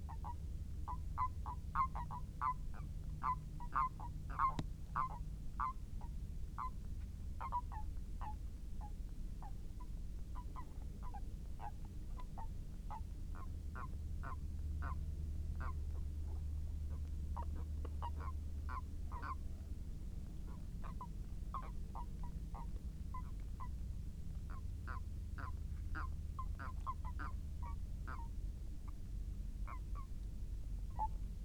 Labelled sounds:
Common Toad (Bufo bufo)
- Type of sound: advertisement call